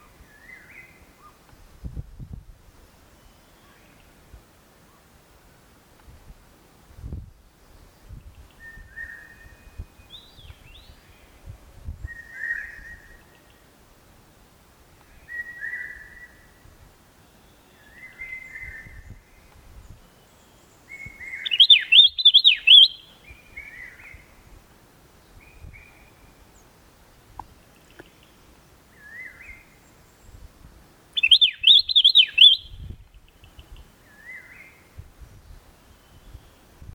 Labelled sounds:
Tawny-breasted Wren-Babbler (Spelaeornis longicaudatus)
- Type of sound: song